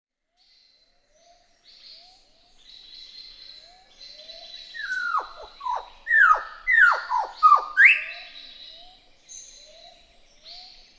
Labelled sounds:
Albert's Lyrebird (Menura alberti)
- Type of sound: song
- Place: Lamington National Park (near O'reilly), Queensland, Australia
- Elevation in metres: 900
- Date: 2012-12-20 06:30